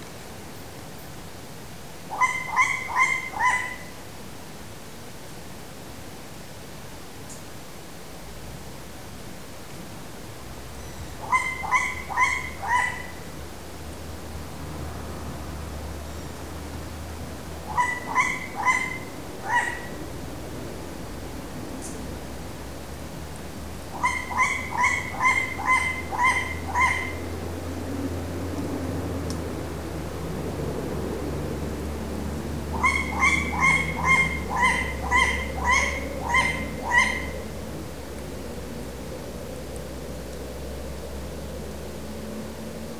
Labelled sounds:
Long-eared Owl (Asio otus)
- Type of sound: call